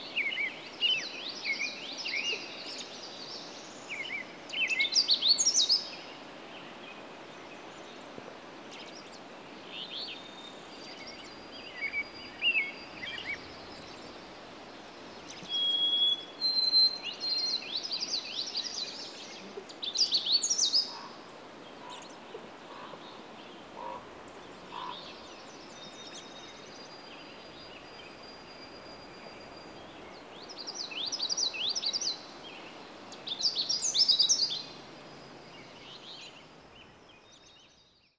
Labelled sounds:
Canada Warbler (Cardellina canadensis)
- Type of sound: song